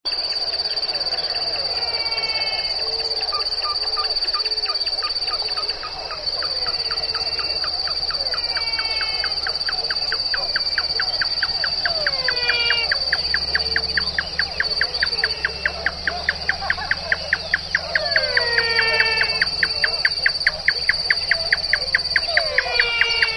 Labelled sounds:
Marsh Tapaculo (Scytalopus iraiensis)
- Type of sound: song
- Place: marsh near Quatro Barras, E of Curitiba, Paraná, Brazil
- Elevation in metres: 1000
- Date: 1998-12-12 19:29
- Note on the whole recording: This is the start of a song, which can last many minutes. Frequency filtered to remove urban noice